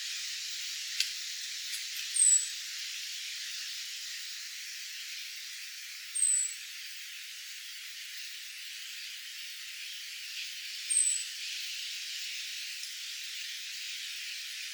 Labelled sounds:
European Robin (Erithacus rubecula)